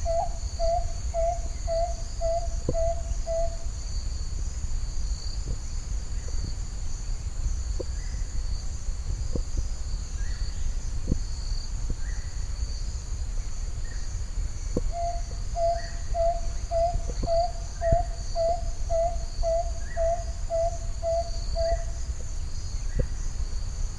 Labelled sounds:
Miombo Pied Barbet (Tricholaema frontata)
- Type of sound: song